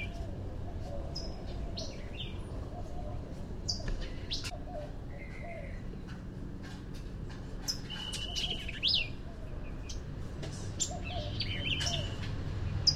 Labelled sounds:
White-eyed Vireo (Vireo griseus)
- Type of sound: song